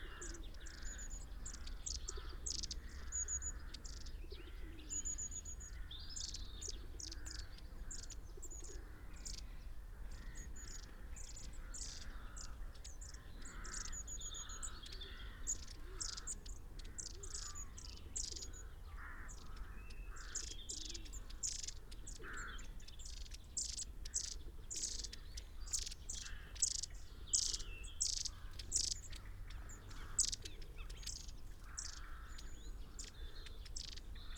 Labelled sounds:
Long-tailed Tit (Aegithalos caudatus)
- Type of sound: call
- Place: Ryedale District (near West Lutton), North Yorkshire, England, United Kingdom
- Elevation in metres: 100
- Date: 2016-01-09 08:48
- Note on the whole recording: Long-tailed tit tit call ... not filtered ... parabolic ... background noise ... flock calls